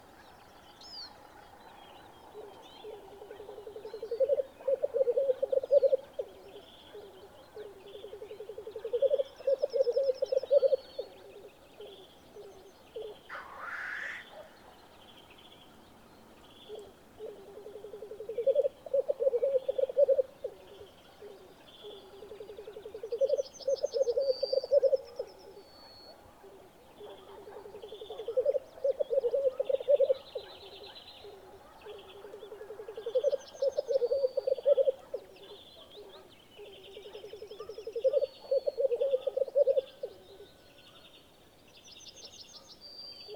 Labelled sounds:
Black Grouse (Lyrurus tetrix)
- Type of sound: song
- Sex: male
- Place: Gmina Czeremcha (near Czeremcha), Hajnówka County, Podlaskie Voivodeship, Poland
- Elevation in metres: 180
- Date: 2014-04-09 07:00
- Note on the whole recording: Lonely male displaying in a pine thicket. Not the exact location for the protection of breeding grounds